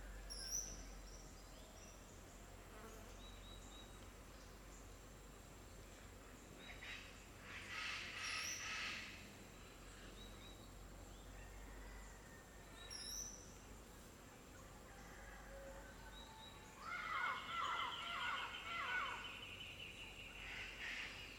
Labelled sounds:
Ochre-lored Flatbill (Tolmomyias flaviventris)
- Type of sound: song